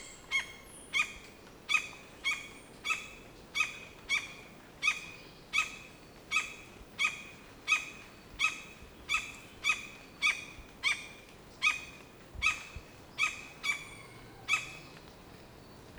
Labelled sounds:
Puerto Rican Woodpecker (Melanerpes portoricensis)
- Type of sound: call
- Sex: male
- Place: Bosque Estatal Cambalache, Puerto Rico
- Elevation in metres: 30
- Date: 2014-11-25 16:15
- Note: An agitated male making an alarm-type call